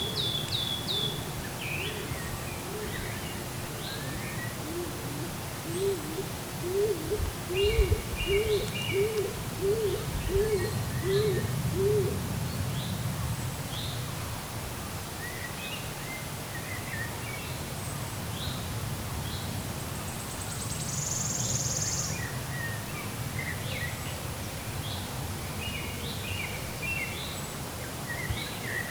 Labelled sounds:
Stock Dove (Columba oenas)
- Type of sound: song